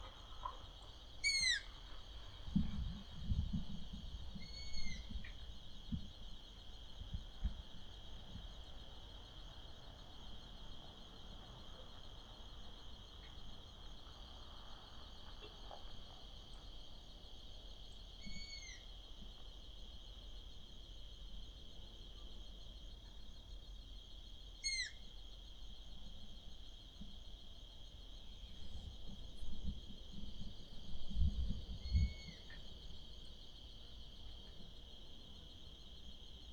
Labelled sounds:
Striped Owl (Asio clamator)
- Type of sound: song
- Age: adult
- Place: Colón, Departamento Colón, Entre Ríos, Argentina
- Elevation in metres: 10
- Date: 2020-12-07 21:30